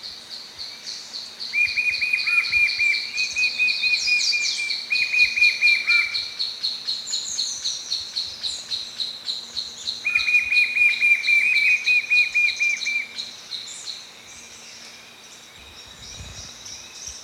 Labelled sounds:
White-shouldered Fire-eye (Pyriglena leucoptera)
- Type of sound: song